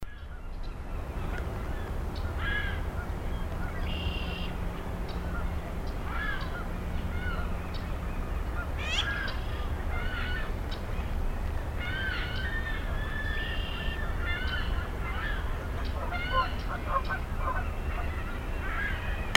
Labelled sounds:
Black-billed Magpie (Pica hudsonia)
- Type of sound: call
- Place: Great Falls, Cascade County, Montana, United States
- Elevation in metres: 1000
- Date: 2016-04-22 11:56